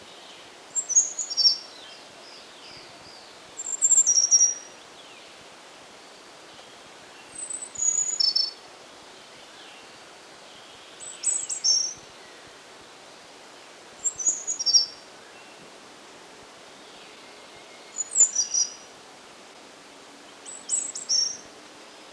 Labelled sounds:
Snowy-browed Flycatcher (Ficedula hyperythra)
- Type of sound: song
- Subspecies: innexa
- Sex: male
- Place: Taiwan, Nantou County, Taiwan Province
- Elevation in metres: 1200
- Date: 1984-07-14 06:30
- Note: One male in understorey of conifer forest above the village